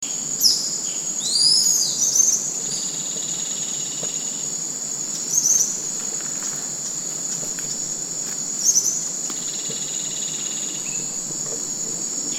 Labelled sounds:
Double-toothed Kite (Harpagus bidentatus)
- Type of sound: song
- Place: Porto Seguro, Bahia, Brazil
- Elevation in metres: 80
- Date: 2015-05-25 07:00
- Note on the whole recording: FCF01414 - Fonoteca Casa da Floresta